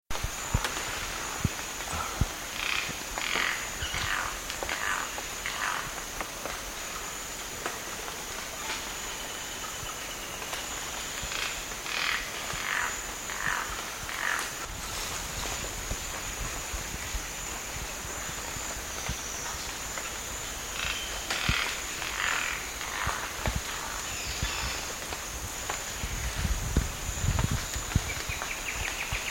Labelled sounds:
Guianan Toucanet (Selenidera piperivora)
- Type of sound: call
- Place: Canopy Walkway, Iwokrama Reserve, Guyana
- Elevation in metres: 100
- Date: 2008-08-01 07:00